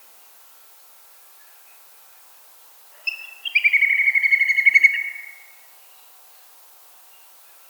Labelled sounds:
Little Grebe (Tachybaptus ruficollis)
- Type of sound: flight call
- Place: Ida Gerhard, Netherlands
- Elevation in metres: 10
- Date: 2020-04-08 01:22